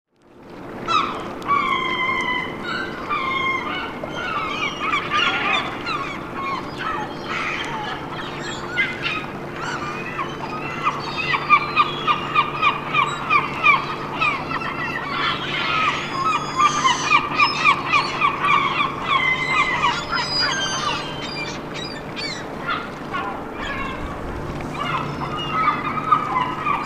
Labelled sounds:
European Herring Gull (Larus argentatus)
- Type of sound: call
- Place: Holzhafen, Bremen, Germany
- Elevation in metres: 0
- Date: 2010-02-13 11:00
- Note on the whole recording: flock of gulls feeding in a harbour basin and on some industry buildings which emit harbour-background noise